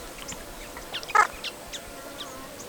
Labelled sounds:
Squacco Heron (Ardeola ralloides)
- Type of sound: call
- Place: Kilombero river (sailing on the river), near Ifakara bridge, Ulanga, Morogoro Region, Tanzania
- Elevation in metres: 245
- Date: 2019-06-29 12:17